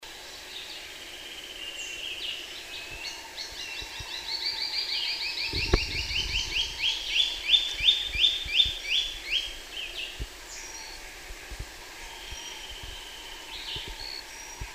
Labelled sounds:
Olivaceous Woodcreeper (Sittasomus griseicapillus)
- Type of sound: canto
- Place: RPPN Pacatuba, Sape-PB, Paraíba, Brazil
- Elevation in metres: 85
- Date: 2013-11-17 05:40
- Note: habitat:Mata Atlântica; recorder:Sony; microphone:Olimpus; volume setting:automático; weather:Ensolarado